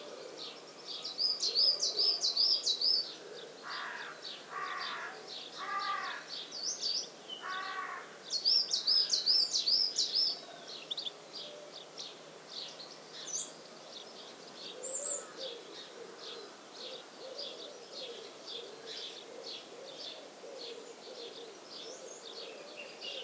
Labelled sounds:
Coal Tit (Periparus ater)
- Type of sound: call, song
- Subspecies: britannicus
- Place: Knott End-on-Sea, Fylde, Lancashire, England, United Kingdom
- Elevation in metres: 0
- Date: 2019-04-24 06:07